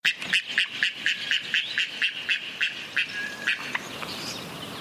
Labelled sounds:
African Darter (Anhinga rufa)
- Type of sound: call
- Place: Port Alfred, Western District, Eastern Cape, South Africa
- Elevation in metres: 20
- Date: 2016-07-09 16:00
- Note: Bird seen and heard calling from a tree beside a small pond